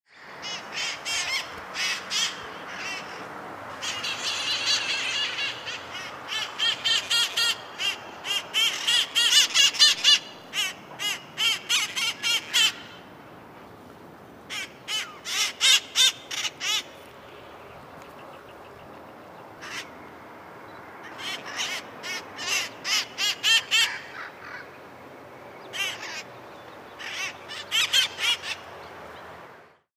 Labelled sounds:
Red-masked Parakeet (Psittacara erythrogenys)
- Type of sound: call
- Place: Point Loma Nazarene University, San Diego, California, United States
- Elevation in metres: 100
- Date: 2015-04-24 08:56